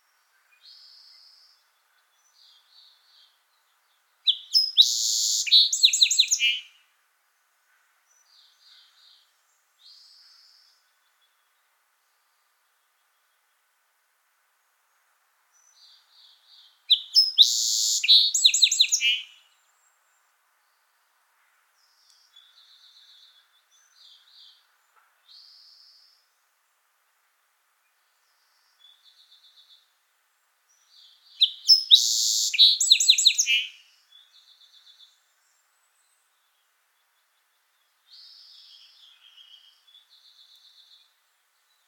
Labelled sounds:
Song Sparrow (Melospiza melodia)
- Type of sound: song